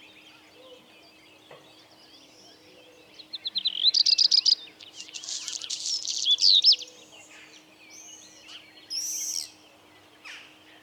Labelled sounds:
Black Redstart (Phoenicurus ochruros)
- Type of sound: song